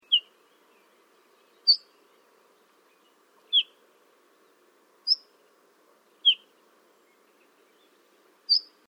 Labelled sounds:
Ortolan Bunting (Emberiza hortulana)
- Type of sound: alarm call
- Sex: male
- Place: L'Anoia (near Rubió), Barcelona, Catalonia, Spain
- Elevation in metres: 750
- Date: 2014-06-10 09:06